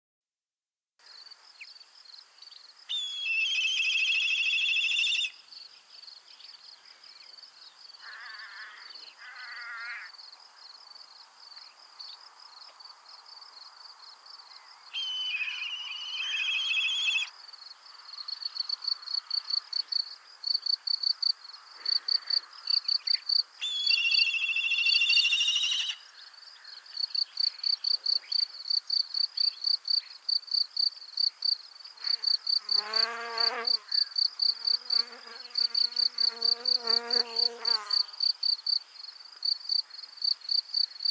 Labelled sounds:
Black Kite (Milvus migrans)
- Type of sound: call
- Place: Egelsee, hi. Toteisloch, b. Memming (near Hofstetten), Landsberg am Lech, Oberbayern, Bayern, Germany
- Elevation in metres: 650
- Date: 2017-05-31 09:03
- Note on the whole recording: in a little field forest, breeding territory of Black Kites. Around the mikro Field Crickets